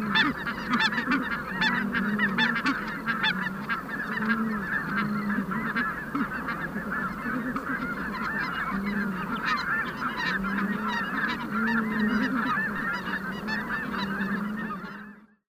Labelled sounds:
Ross's Goose (Anser rossii)
- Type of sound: call